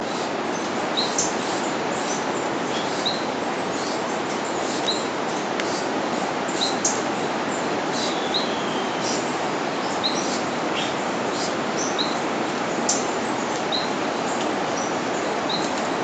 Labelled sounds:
Purple Honeycreeper (Cyanerpes caeruleus)
- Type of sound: call
- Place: Santa María, Boyacá, Colombia
- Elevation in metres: 800
- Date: 2016-07-01 07:45